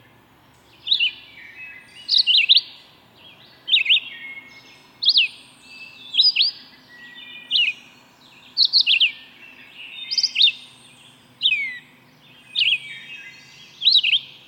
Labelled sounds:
Red-eyed Vireo (Vireo olivaceus)
- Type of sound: song
- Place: Cow Path Lane, Hollis, Hillsborough County, New Hampshire, United States
- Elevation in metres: 90
- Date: 2021-05-18 05:30